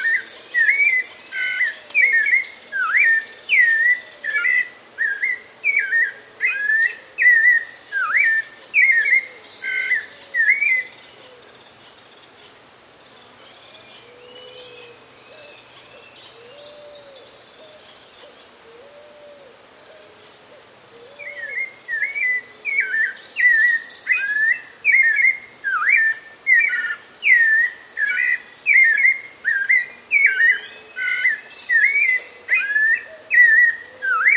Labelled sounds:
White-necked Thrush (Turdus albicollis)